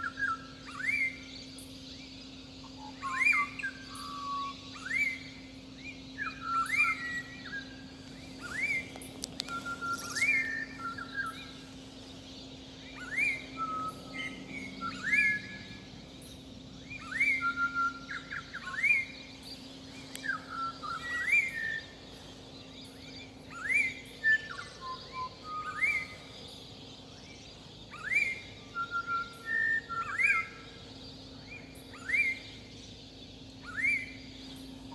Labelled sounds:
Blue-faced Honeyeater (Entomyzon cyanotis)
- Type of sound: dawn song